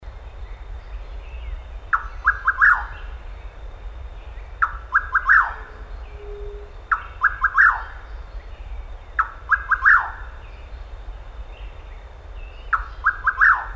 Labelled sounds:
Rufous Nightjar (Antrostomus rufus)
- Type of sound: song
- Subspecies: rutilus
- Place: Salta: Aguas Calientes, Reserva Nacional Pizarro, Argentina
- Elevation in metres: 550
- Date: 2019-10-18 19:38